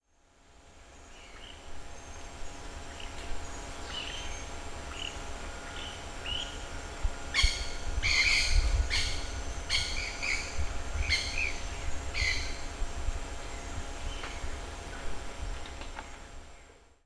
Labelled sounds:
Pearly Parakeet (Pyrrhura lepida)
- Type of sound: flight call
- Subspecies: coerulescens
- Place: Reserva Biologica do Gurupi, Brazil
- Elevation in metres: 190
- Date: 2017-12-08 07:30